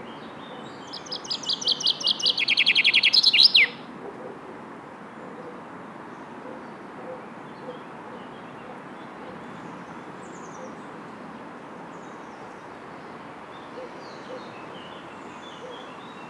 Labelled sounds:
Common Chaffinch (Fringilla coelebs)
- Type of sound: song